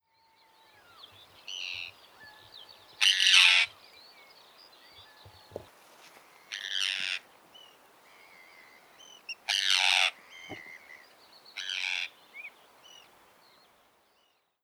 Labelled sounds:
Arctic Tern (Sterna paradisaea)
- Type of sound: alarm call
- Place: Haeska, Haapsalu City, Lääne maakond, Estonia
- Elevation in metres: 0
- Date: 2021-05-18 06:30